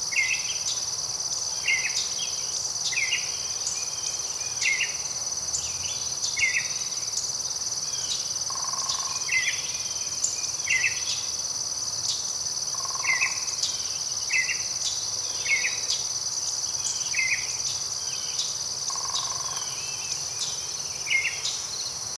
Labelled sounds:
Baltimore Oriole (Icterus galbula)
- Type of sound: call